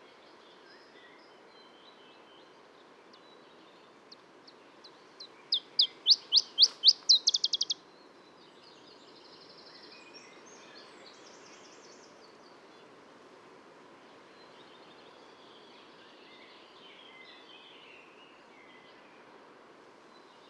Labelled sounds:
Iberian Chiffchaff (Phylloscopus ibericus)
- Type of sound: song